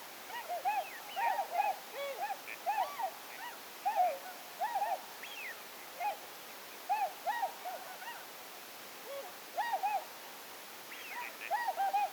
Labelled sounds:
Tundra Swan (Cygnus columbianus)
- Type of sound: nocturnal flight call
- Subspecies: bewickii
- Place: Radonvilliers, Aube, Grand Est, France
- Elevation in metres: 140
- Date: 2022-01-01 00:30